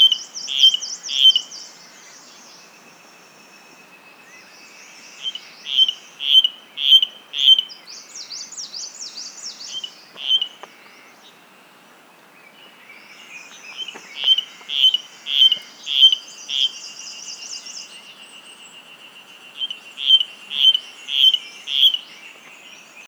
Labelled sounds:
Sichuan Bush Warbler (Locustella chengi)
- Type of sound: song